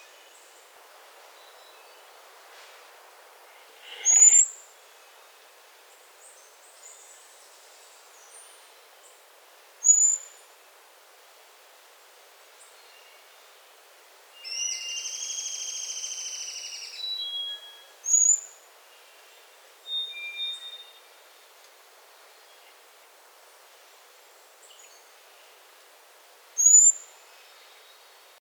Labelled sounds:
Wrenthrush (Zeledonia coronata)
- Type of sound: call